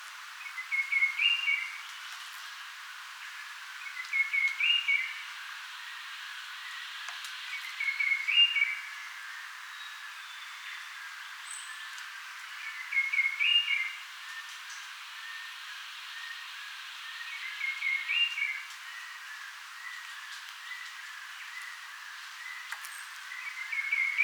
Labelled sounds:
Dapple-throat (Arcanator orostruthus)
- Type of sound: song
- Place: Vikongwa camp and general area, Ndundulu, Udzungwa Mts, Tanzania
- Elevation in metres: 1400
- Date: 2018-11-02 07:11